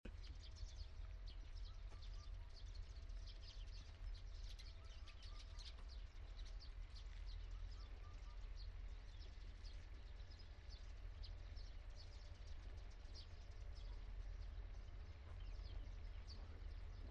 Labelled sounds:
Eurasian Tree Sparrow (Passer montanus)
- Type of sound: call
- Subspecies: saturatus
- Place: Hanzhong Shi, Shaanxi Sheng, China
- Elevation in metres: 480
- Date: 2016-05-30 08:30